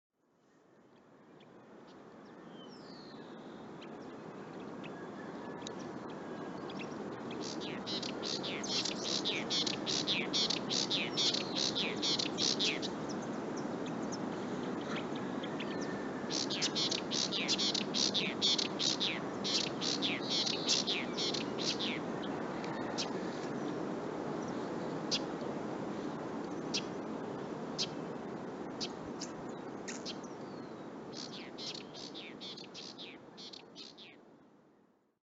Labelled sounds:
Apolinar's Wren (Cistothorus apolinari)
- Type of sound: song
- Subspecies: apolinari
- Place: Humedal Tibanica, Bogotá, Colombia
- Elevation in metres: 2500
- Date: 2016-02-18 06:30